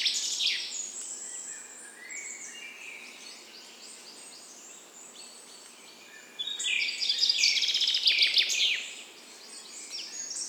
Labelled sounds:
Common Chaffinch (Fringilla coelebs)
- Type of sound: song